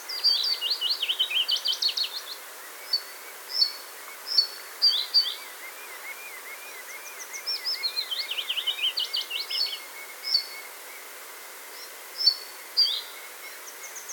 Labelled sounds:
Willow Warbler (Phylloscopus trochilus)
- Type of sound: song